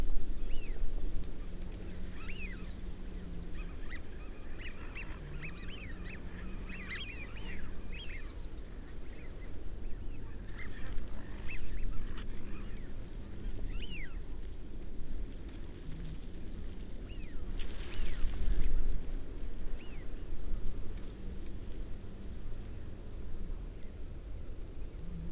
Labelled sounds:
Eurasian Wigeon (Mareca penelope)
- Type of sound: call
- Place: Suffolk Coastal District, Suffolk, England, United Kingdom
- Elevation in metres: 0
- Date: 2014-11-13 08:29
- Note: Wigeon call ... not filtered ... parabolic ... very windy